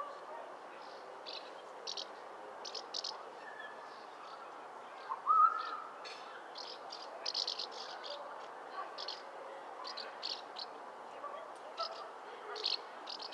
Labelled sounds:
Common House Martin (Delichon urbicum)
- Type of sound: flight call